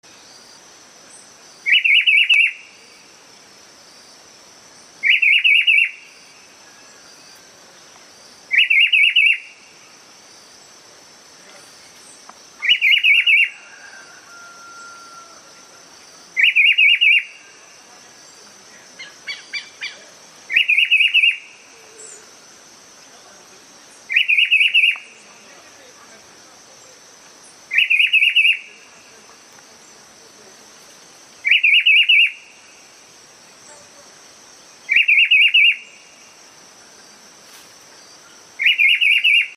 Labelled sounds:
Rufous-browed Peppershrike (Cyclarhis gujanensis)
- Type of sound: song
- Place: Turvo, Santa Catarina, Brazil
- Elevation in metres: 30
- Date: 2011-07-23 08:30